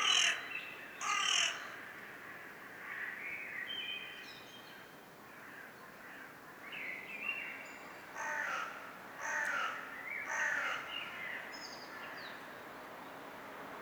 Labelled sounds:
Hooded Crow (Corvus cornix)
- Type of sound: call